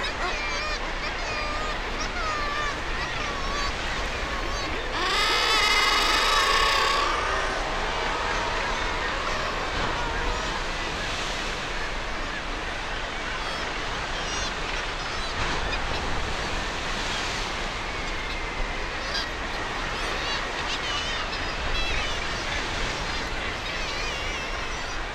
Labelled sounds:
Black-legged Kittiwake (Rissa tridactyla)